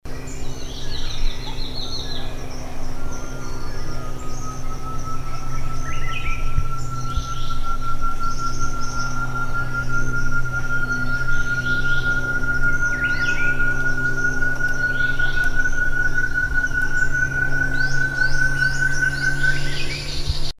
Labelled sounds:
Orange-necked Partridge (Arborophila davidi)
- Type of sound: call, song
- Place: Seima Biodiversity Conservation Area - trails behind HQ, Cambodia
- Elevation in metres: 160
- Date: 2012-03-18 06:55